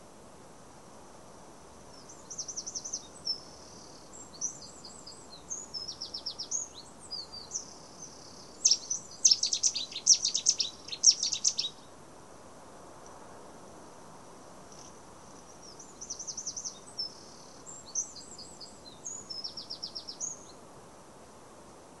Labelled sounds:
Cetti's Warbler (Cettia cetti)
- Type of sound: song
- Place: Cahore Marsh, Ireland
- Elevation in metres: 0
- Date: 2022-04-22 19:00